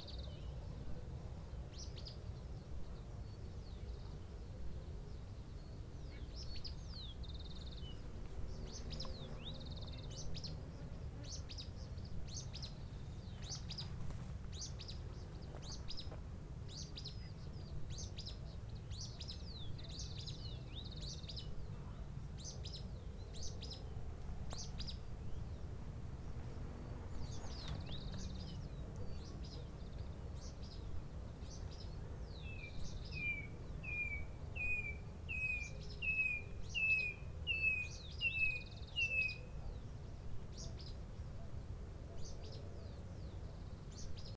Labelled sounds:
Brushland Tinamou (Nothoprocta cinerascens)
- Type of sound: song